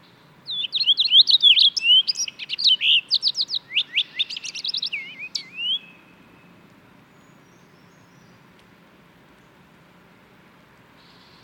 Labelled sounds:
Purple Finch (Haemorhous purpureus)
- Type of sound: song